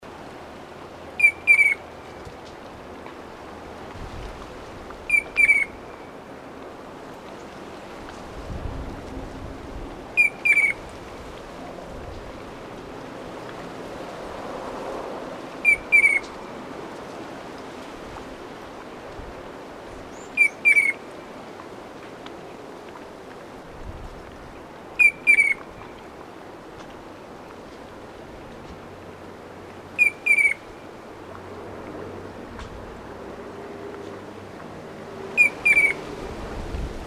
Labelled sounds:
Equatorial Antpitta (Grallaria saturata)
- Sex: male
- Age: adult
- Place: Papallacta, Quijos, Napo, Ecuador
- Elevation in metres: 3400
- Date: 2011-03-09 13:30